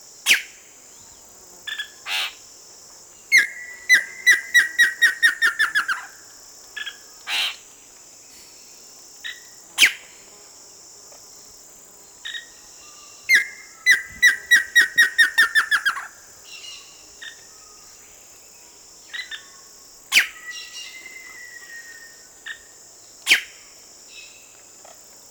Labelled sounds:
White-lined Antbird (Myrmoborus lophotes)
- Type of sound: song